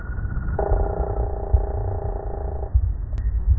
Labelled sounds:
Rufous-headed Woodpecker (Celeus spectabilis)
- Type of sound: drumming
- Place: Cocha Cashu Biological Station, Manu National Park, Peru
- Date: 2001-09-21
- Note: single crisp drum. Habitat: Evergreen lowland forest, Flood plain forest. Ref: CC10A237